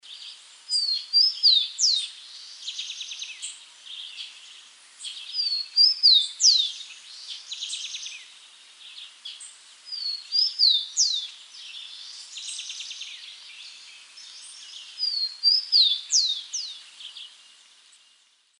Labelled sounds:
Rufous-collared Sparrow (Zonotrichia capensis)
- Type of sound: song
- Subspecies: subtorquata
- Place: Ubatuba, SP. Praia Vermelha do Sul, Brazil
- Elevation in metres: 5
- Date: 1994-10-08 08:10
- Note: In gardens of a well wooded condominium beside the sea